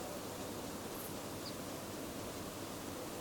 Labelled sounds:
Ortolan Bunting (Emberiza hortulana)
- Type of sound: flight call, nocturnal flight call, tew
- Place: Coudray, Mayenne, Pays de la Loire, France
- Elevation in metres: 70
- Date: 2021-08-25 06:00